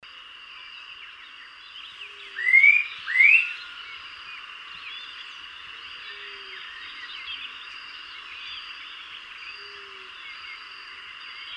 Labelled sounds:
Santa Marta Antpitta (Grallaria bangsi)
- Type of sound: song
- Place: El Dorado lodge, Cumbre trail, Santa Marta, Magdalena, Colombia
- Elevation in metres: 2150
- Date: 2019-06-02 08:22